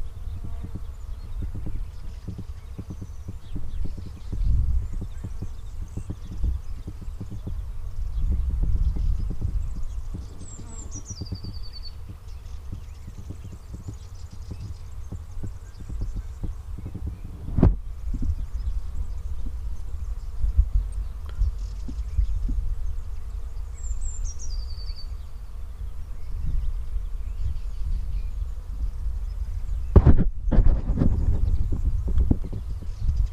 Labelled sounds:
Eurasian Blue Tit (Cyanistes caeruleus)
- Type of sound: song